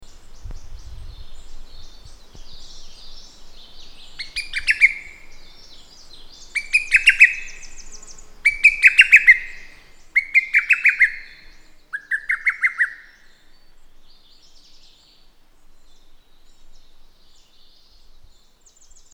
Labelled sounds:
Lesser Cuckoo (Cuculus poliocephalus)
- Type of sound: song
- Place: Tang Jia He Nature Reserve, Sichuan, China
- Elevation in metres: 2000
- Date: 2012-06-18 15:30